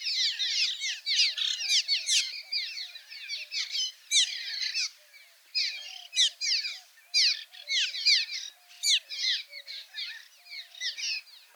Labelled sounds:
American Cliff Swallow (Petrochelidon pyrrhonota)